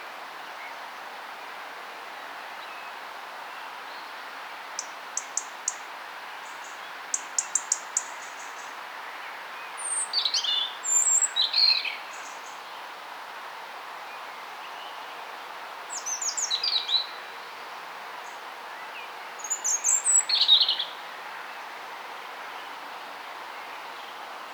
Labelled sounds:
European Robin (Erithacus rubecula)